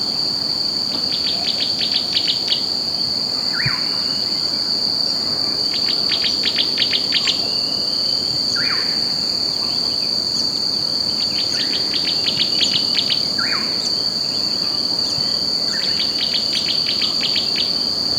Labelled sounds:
Green-backed Camaroptera (Camaroptera brachyura)
- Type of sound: song
- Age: adult
- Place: West Kolwa (near Kisumu), Kisumu Central, Kisumu County, Kenya
- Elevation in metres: 1100
- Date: 2023-06-07 07:00